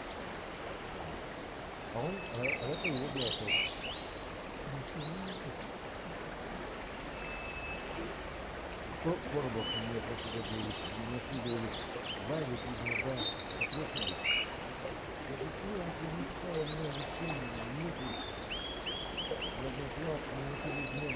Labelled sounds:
Black-faced Bunting (Emberiza spodocephala)
- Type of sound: song